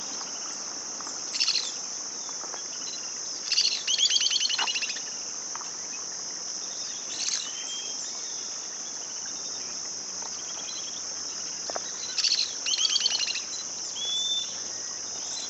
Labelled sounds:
Southern Beardless Tyrannulet (Camptostoma obsoletum)
- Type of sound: song
- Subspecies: olivaceum
- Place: Paquisha-Guayzimi Road, 5km south of Paquisha, Zamora-Chinchipe, Ecuador
- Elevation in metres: 850
- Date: 2013-09-03 08:00
- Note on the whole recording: At the edge of secondary forest and swampy pastures